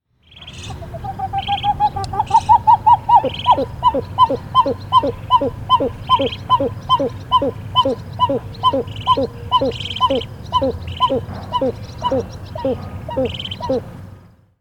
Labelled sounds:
Pied-billed Grebe (Podilymbus podiceps)
- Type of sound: song
- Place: Salt Lake Valley (near South Jordan), Salt Lake County, Utah, United States
- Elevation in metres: 1500
- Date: 2017-06-29 09:30